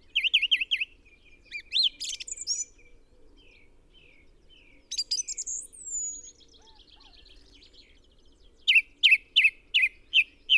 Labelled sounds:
Song Thrush (Turdus philomelos)
- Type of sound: song